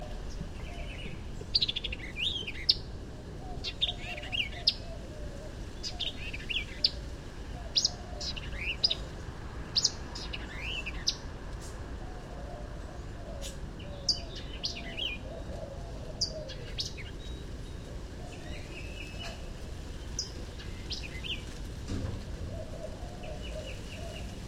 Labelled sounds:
White-eyed Vireo (Vireo griseus)
- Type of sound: song
- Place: Mérida, Merida, Yucatán, Mexico
- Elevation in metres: 10
- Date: 2017-02-17 07:30
- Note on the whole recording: wilstronics mono amplified Dr05